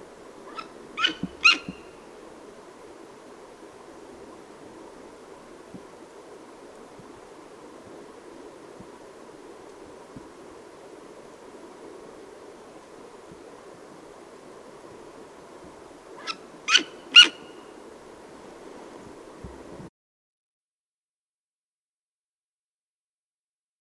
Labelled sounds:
Great Grey Owl (Strix nebulosa)
- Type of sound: alarm call